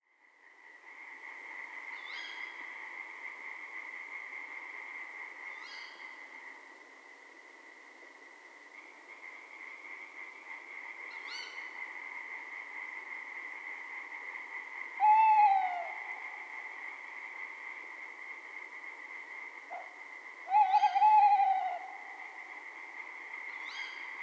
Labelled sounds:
Tawny Owl (Strix aluco)
- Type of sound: call, song
- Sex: female, male
- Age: adult
- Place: Tychy (near Kobiór), pszczyński, śląskie, Poland
- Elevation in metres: 240
- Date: 2020-05-17 22:00
- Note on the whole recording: Mixed forest near the artificial water reservoir, high pass filter 300 Hz 48 dB, ZOOM H1n